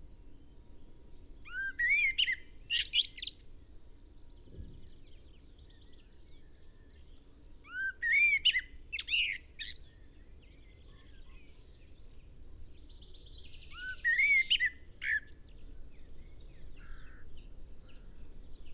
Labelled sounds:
Common Blackbird (Turdus merula)
- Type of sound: song